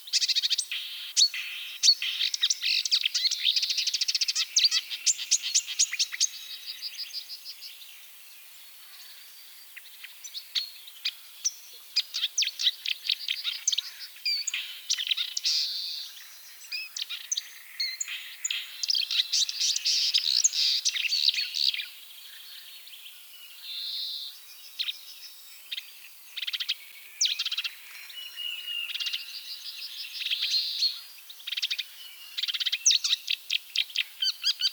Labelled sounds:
Marsh Warbler (Acrocephalus palustris)
- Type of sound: song